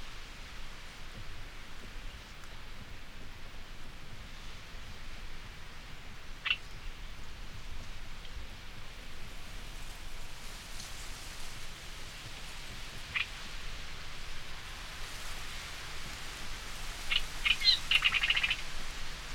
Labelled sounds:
Clamorous Reed Warbler (Acrocephalus stentoreus)
- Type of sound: song